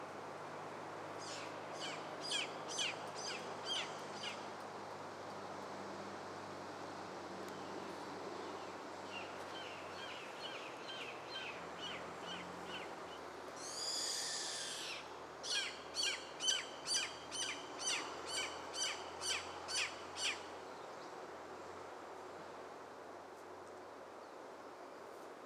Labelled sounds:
Chimango Caracara (Milvago chimango)
- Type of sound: alarm call, call, song
- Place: Puerto Varas (near Petrohue), Llanquihue, Los Lagos, Chile
- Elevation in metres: 240
- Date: 2017-11-23 11:30